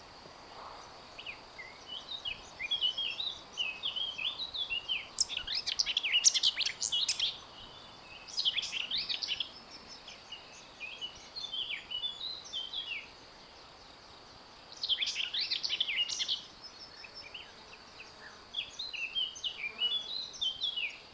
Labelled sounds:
Common Whitethroat (Curruca communis)